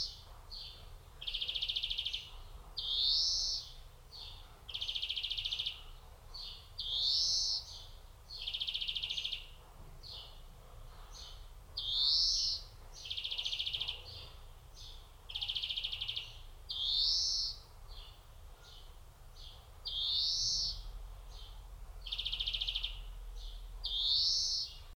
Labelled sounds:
European Greenfinch (Chloris chloris)
- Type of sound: song